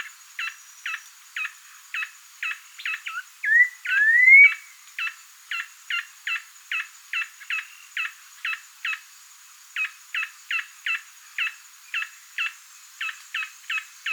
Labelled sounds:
Tanzanian Illadopsis (Illadopsis distans)